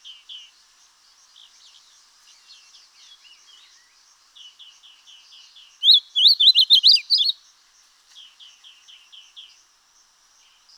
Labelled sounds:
Blue Bunting (Cyanocompsa parellina)
- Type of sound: song